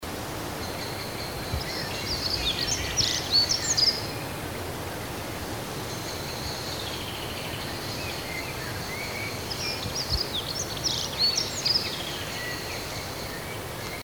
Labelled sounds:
Dunnock (Prunella modularis)
- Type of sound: song
- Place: Gurre Sø, Denmark
- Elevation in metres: 10
- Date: 1986-05-10
- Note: Locality may be Hennetved. Tape ref. A_88-99